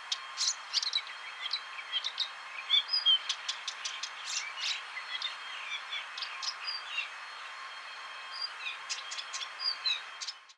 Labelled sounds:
Blyth's Reed Warbler (Acrocephalus dumetorum)
- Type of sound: song